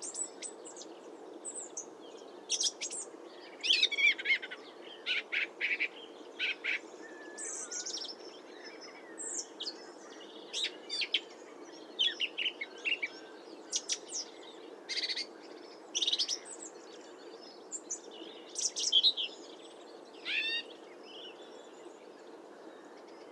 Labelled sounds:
Song Thrush (Turdus philomelos)